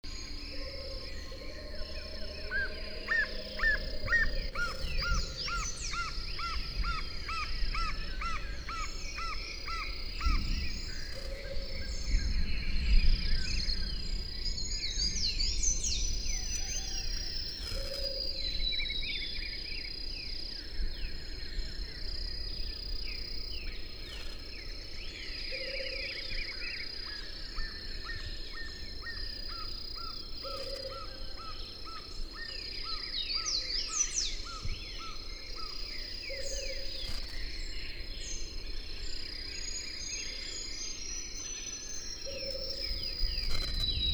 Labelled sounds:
Green-barred Woodpecker (Colaptes melanochloros)
- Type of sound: song
- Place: PP Cruce Caballero, Misiones, Argentina
- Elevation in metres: 600
- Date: 2002-11-21 06:25